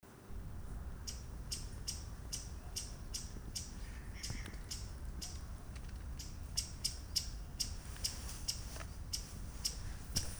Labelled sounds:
Pale Thrush (Turdus pallidus)
- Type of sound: call
- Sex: female
- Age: adult
- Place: Hang Zhou Shi, Zhe Jiang Sheng, China
- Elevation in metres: 20
- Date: 2023-02-23 12:30